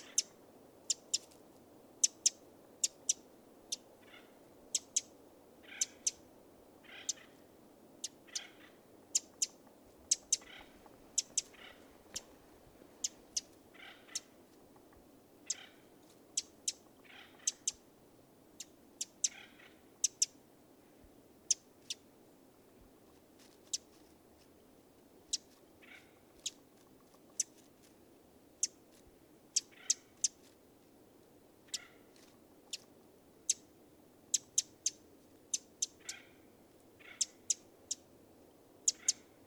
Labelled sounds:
Pacific Wren (Troglodytes pacificus)
- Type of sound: call